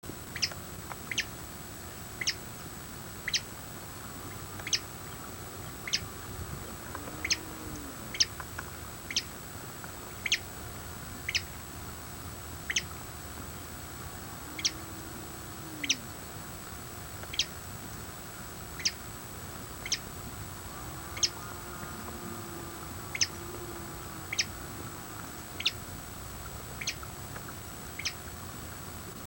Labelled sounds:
Many-colored Rush Tyrant (Tachuris rubrigastra)
- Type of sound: call
- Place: Praia do Junquinho - Pelotas, Rio Grande do Sul, Brazil
- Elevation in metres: 0
- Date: 2008-08-09 10:52